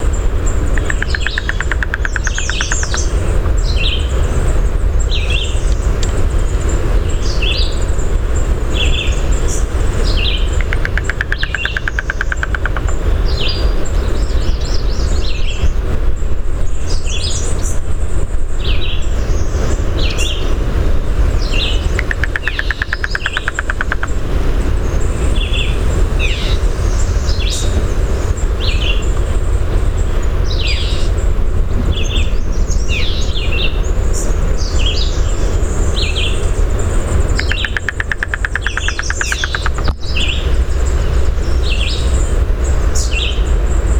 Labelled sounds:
Yellow-billed Cuckoo (Coccyzus americanus)
- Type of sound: call
- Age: adult
- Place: Bay de Noc Township (near Rapid River), Delta County, Michigan, United States
- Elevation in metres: 180
- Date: 2021-07-14 09:00
- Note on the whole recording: Rapid tapping noise made repeatedly by bird moving around in tree with bare branches beside dirt road, about 6 meters up in the tree. Taps were repeated at a constant pace 10-20 times with each call and calls were at varying intervals. No beak movement with calls, only throat movement or swelling seen; and bird was able to hold insect in bill while making the calls. Frequently bird lifted its tail as it gave the call, sometimes holding it perpendicular to body (reminiscent of wrens and roadrunners). No mate was seen, but distant reply of the same tapping heard twice. In full sun, temp. about 65 degrees, wind 5 mph from SW. No filtering